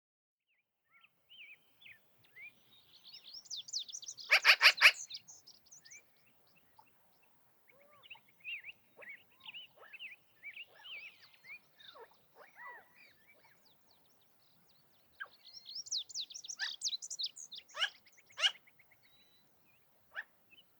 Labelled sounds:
Black-billed Magpie (Pica hudsonia)
- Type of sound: call, song
- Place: Columbia National Wildlife Refuge, United States
- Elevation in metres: 300
- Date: 2016-06-10 05:22
- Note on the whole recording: Excerpted from a long early-June Dawn Chorus at one of the upper marshes of the Columbia National Wildlife Refuge. The same chorus was used as source for XC527959 and XC527961. Magpie flew in to perch in a short tree. Initially it was facing away from the microphones, but at 1:38 it turned to face the microphones and got really loud for a bit. At 0:24 and 2:09 there are some nice examples of the combing-rattle "Whisper song" that so many corvids make. Filtering: a high-pass filter was used to remove some low-rumble